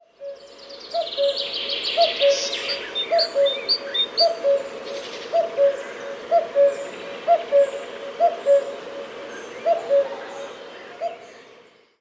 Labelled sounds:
Common Cuckoo (Cuculus canorus)
- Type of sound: song
- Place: Avesa, Verona, Veneto, Italy
- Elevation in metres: 100
- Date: 2019-06-18 05:30